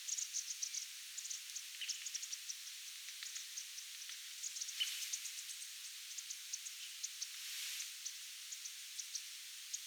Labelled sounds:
Audubon's Warbler (Setophaga auduboni)
- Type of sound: call
- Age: juvenile
- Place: Long Draw Reservoir, Larimer County, Colorado, United States
- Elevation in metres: 3100
- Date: 2017-07-22 07:40
- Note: Recording filtered and amplified